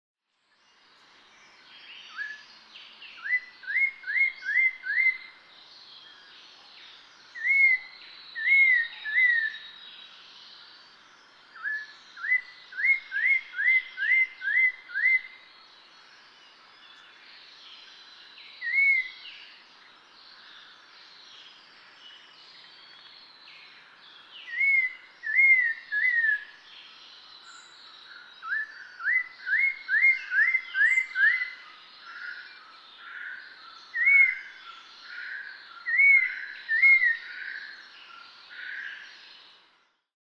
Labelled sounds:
Chestnut-hooded Laughingthrush (Pterorhinus treacheri)
- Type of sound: song
- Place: Mount Kinabalu lower slopes, Sabah, Borneo, Malaysia
- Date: 2017-02-05 06:15